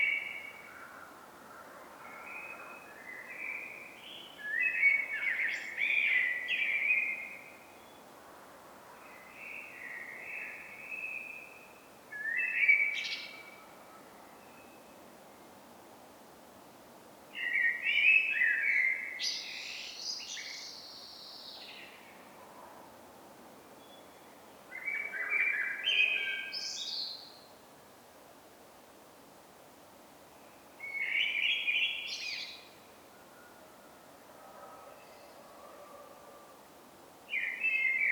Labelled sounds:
Common Blackbird (Turdus merula)